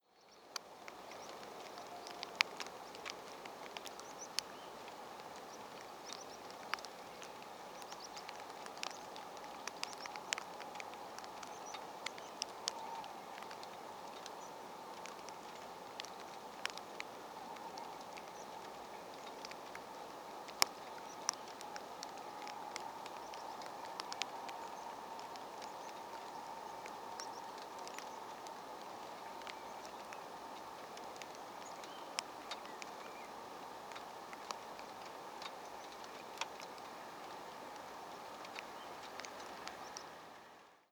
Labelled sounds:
Meadow Pipit (Anthus pratensis)
- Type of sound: nocturnal flight call
- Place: Tarnos, Landes, Nouvelle-Aquitaine, France
- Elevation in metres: 40
- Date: 2021-04-09 05:59
- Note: A group in flight filters used : amplify, high pass, fade in, fade out